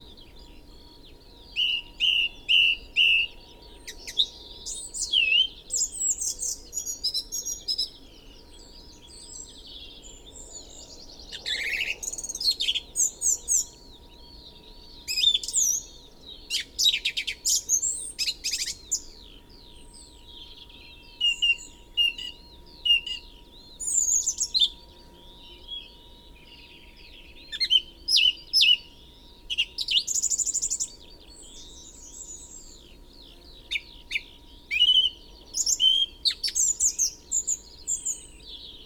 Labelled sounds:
Song Thrush (Turdus philomelos)
- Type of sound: song
- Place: Ryedale District (near Helperthorpe), North Yorkshire, England, United Kingdom
- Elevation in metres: 80
- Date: 2017-05-23 05:54